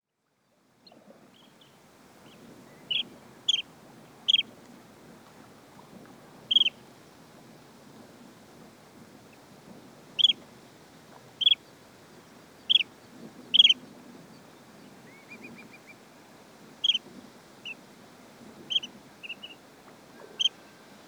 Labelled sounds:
Lesser Sand Plover (Charadrius mongolus)
- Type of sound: call, flight call
- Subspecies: mongolus
- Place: Jiuduansha Wetland National Nature Reserve, Shanghai, China
- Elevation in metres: 0
- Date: 2023-09-08 14:35